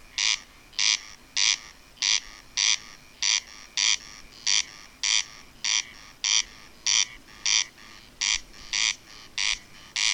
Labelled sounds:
Corn Crake (Crex crex)
- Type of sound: song